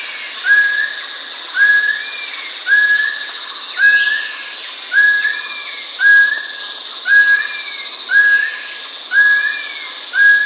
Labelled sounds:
Rufous-collared Kingfisher (Actenoides concretus)
- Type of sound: song